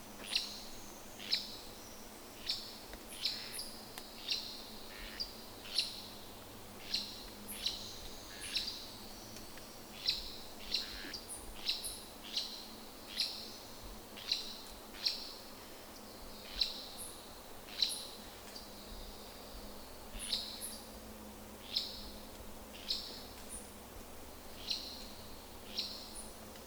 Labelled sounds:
Dusky-tailed Antbird (Drymophila malura)
- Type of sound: call